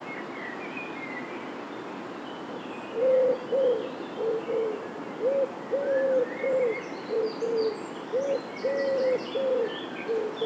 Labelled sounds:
Common Wood Pigeon (Columba palumbus)
- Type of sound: song
- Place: Siebentischwald, Augsburg, Bavarian Swabia, Bavaria, Germany
- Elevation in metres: 500
- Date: 2014-07-05 09:00
- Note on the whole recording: in mixed forest ..sound was trapped - stormy weather